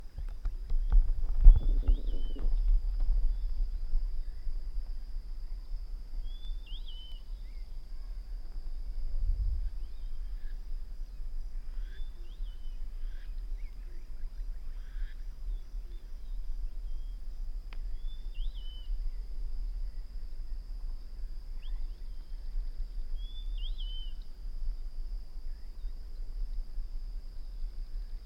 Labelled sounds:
Grey Monjita (Nengetus cinereus)
- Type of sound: dawn song
- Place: Riberalta (near La Paliza), Vaca Diez, Beni Department, Bolivia
- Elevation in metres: 160
- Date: 2021-08-17 05:58
- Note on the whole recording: in cerrado with a few trees left